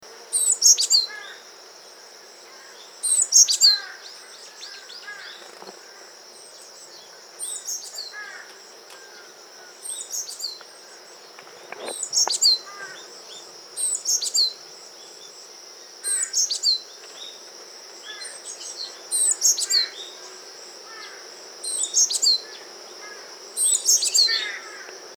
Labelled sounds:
Japanese Tit (Parus minor)
- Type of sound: song
- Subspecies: nigriloris
- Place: Ishigaki, Okinawa Prefecture, Japan
- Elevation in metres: 90
- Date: 2013-06-12 07:18